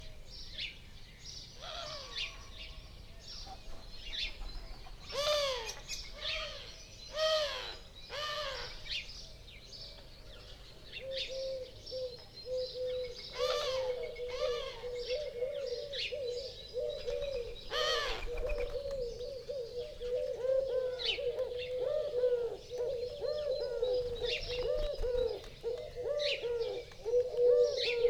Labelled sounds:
Eurasian Collared Dove (Streptopelia decaocto)
- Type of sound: call, flight call, wing beats
- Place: Ryedale District, (near Helperthorpe), North Yorkshire, England, United Kingdom
- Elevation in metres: 80
- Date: 2020-04-29 06:22